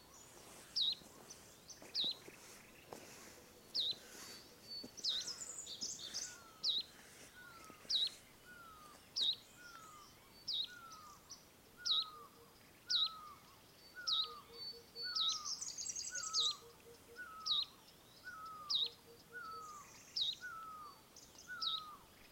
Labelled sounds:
Black-throated Prinia (Prinia atrogularis)
- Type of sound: call